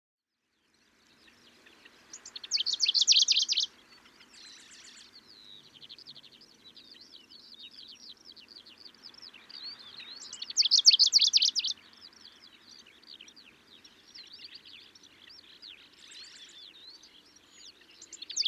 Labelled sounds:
Middendorff's Grasshopper Warbler (Helopsaltes ochotensis)